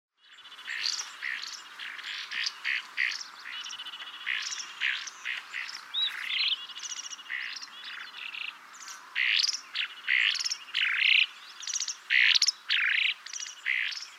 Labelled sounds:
Elliot's Laughingthrush (Trochalopteron elliotii)
- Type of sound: call
- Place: Beishan National Forest Park, Qinghai, China
- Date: 2019-07-06 07:00